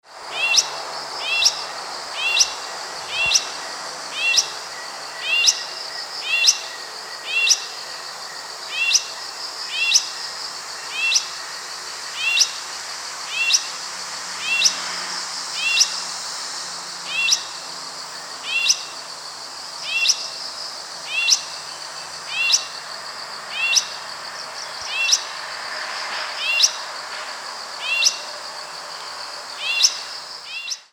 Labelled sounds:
Buff-vented Bulbul (Iole crypta)
- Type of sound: song
- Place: KRABI, Thailand
- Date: 2009-04-04